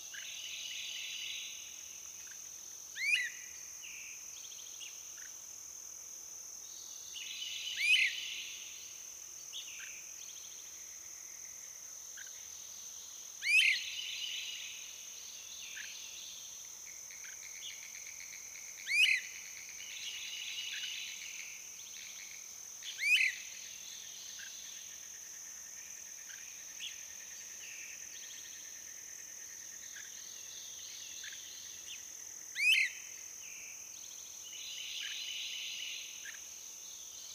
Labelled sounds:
Great Crested Flycatcher (Myiarchus crinitus)
- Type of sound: dawn song